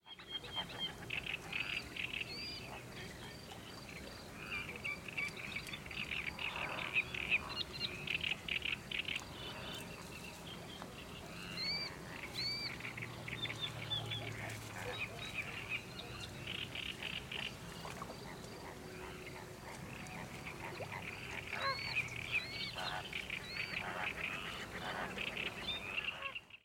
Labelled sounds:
Little Grebe (Tachybaptus ruficollis)
- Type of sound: flight call, nocturnal flight call
- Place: Villeneuve-lès-Maguelone, Hérault, Occitanie, France
- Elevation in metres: 0
- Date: 2020-06-16 02:00